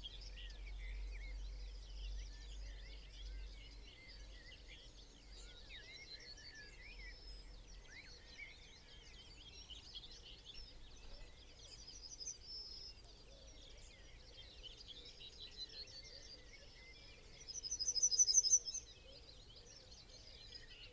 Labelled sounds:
Yellowhammer (Emberiza citrinella)